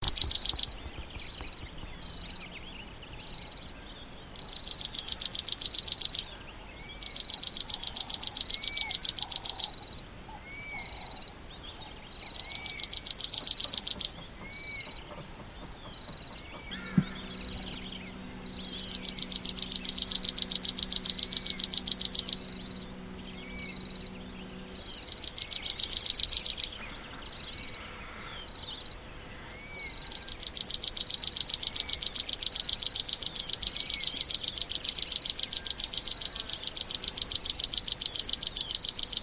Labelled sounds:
Karoo Prinia (Prinia maculosa)
- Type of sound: song
- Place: Camdeboo Local Municipality (near Graaff-Reinet), Western District, Eastern Cape, South Africa
- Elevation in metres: 800
- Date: 2021-01-15 09:30